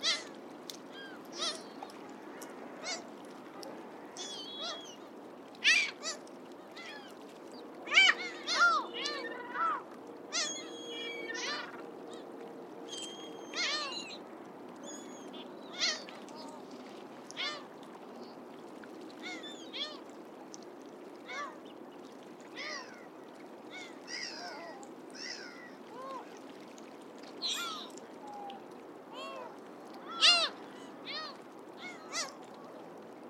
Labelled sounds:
Black-tailed Gull (Larus crassirostris)
- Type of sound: call